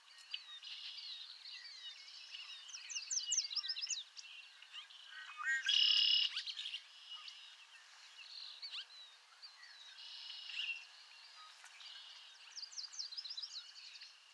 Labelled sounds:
Red-winged Blackbird (Agelaius phoeniceus)